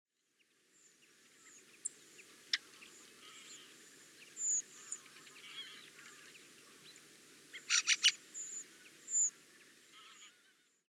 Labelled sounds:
Ring Ouzel (Turdus torquatus)
- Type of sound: alarm call, call, flight call
- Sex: male
- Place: Den Hoorn Texel, Texel, Noord-Holland, Netherlands
- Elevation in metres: 0
- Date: 2020-10-12 08:30